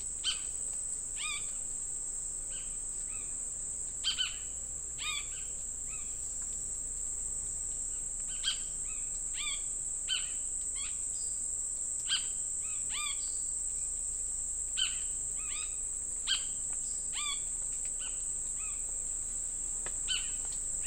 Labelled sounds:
Plain-crowned Spinetail (Synallaxis gujanensis)
- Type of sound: song